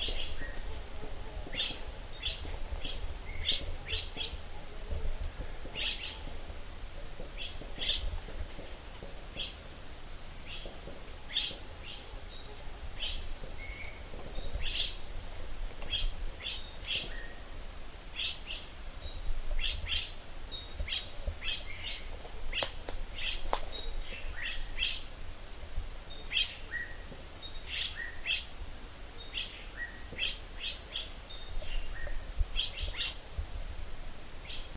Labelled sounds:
Cachar Bulbul (Iole cacharensis)
- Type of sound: call